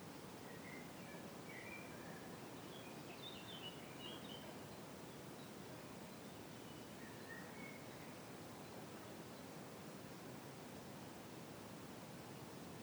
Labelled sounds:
Eurasian Blackcap (Sylvia atricapilla)